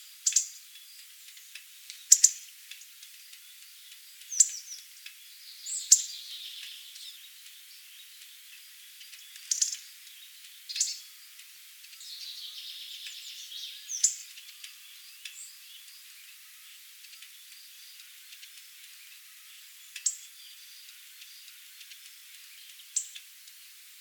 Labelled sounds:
Hawfinch (Coccothraustes coccothraustes)
- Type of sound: call
- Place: Montardon, Pyrénées-Atlantiques, Aquitaine, France
- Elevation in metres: 200
- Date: 2018-03-13 10:00